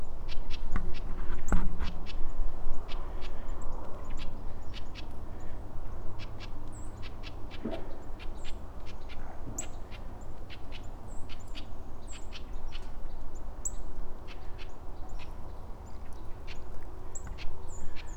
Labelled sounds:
House Wren (Troglodytes aedon)
- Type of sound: call
- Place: 5 (near Athens), Claiborne Parish, Louisiana, United States
- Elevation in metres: 120
- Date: 2013-12-17 09:48
- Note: Forestry operations in background